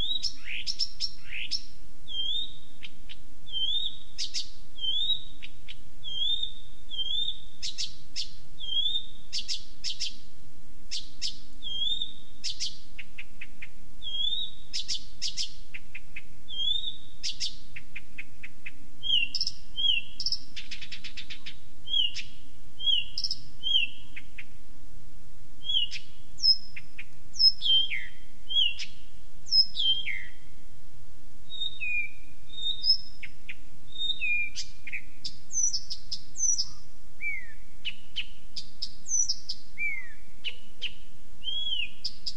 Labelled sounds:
Blyth's Reed Warbler (Acrocephalus dumetorum)
- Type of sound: song